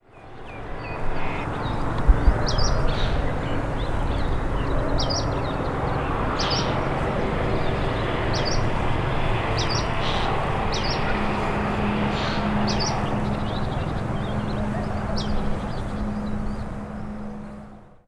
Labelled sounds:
Hume's Leaf Warbler (Phylloscopus humei)
- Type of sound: call
- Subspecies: humei
- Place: Emek Harod (near Heftziba), Yizrael, North District, Israel
- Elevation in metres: -40
- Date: 2023-01-29 13:00